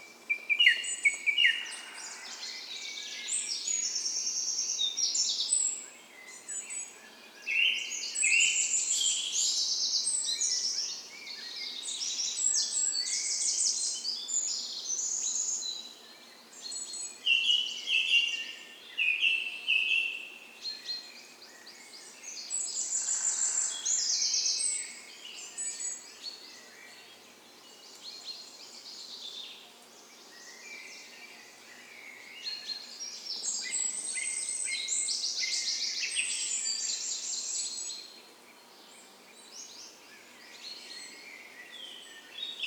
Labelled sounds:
Eurasian Wren (Troglodytes troglodytes)
- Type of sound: song